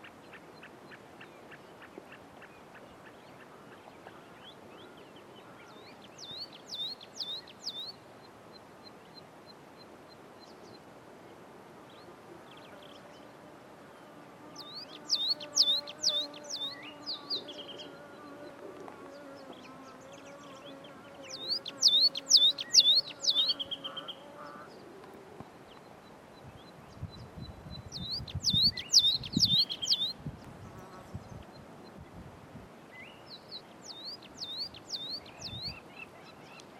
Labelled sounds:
Golden-breasted Bunting (Emberiza flaviventris)
- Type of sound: song